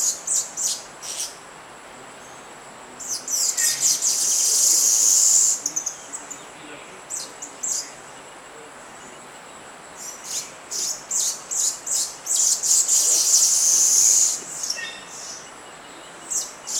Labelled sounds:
Principe Weaver (Ploceus princeps)
- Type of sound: song